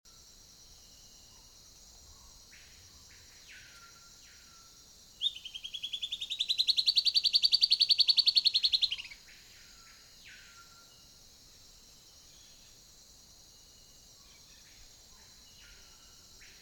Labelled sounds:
Silvered Antbird (Sclateria naevia)
- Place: PNN Amacayacu, isla Mocagua al NW de Leticia, Selva de tierra firme, Colombia
- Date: 2001-10-12